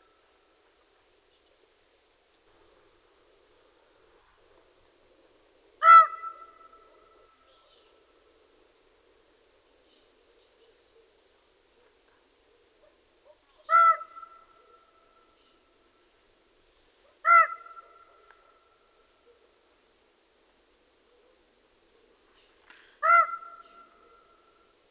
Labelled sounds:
Northern Raven (Corvus corax)
- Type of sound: begging call